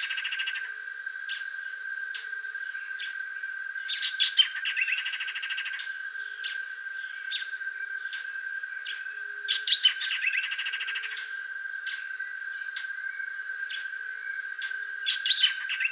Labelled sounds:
Black-headed Saltator (Saltator atriceps)
- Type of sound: dawn song